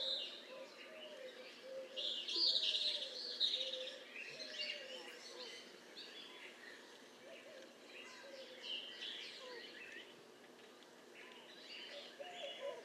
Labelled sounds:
White-winged Dove (Zenaida asiatica)
- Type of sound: song